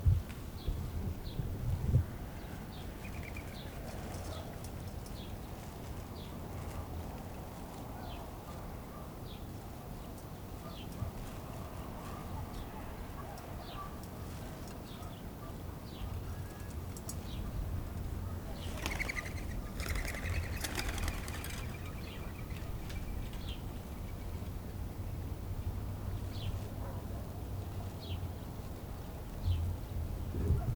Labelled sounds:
House Sparrow (Passer domesticus)
- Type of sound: call
- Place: Cut Bank, Glacier County, Montana, United States
- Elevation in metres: 1100
- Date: 2016-05-29 19:26